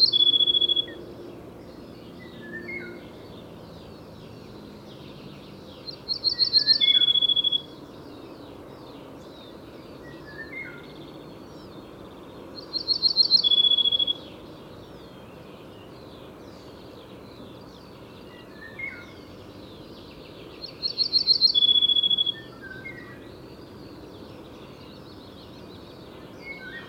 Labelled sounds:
Ortolan Bunting (Emberiza hortulana)
- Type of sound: song